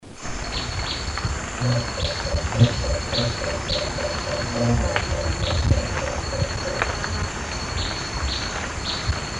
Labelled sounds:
Lemon-throated Barbet (Eubucco richardsoni)
- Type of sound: song
- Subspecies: richardsoni
- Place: Pastaza: Churunalpi, 5 km N Canelos, Ecuador
- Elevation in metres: 600
- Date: 1996-09-15